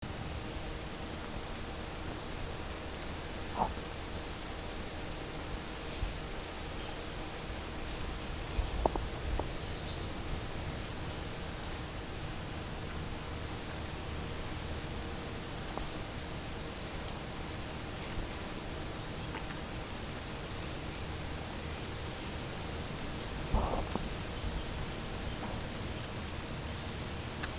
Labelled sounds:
Grey-backed Thrush (Turdus hortulorum)
- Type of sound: call
- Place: “ Near Cixi” Hangzhou Bay Wetlands Centre, China
- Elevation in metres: 5
- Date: 2010-10-12 08:00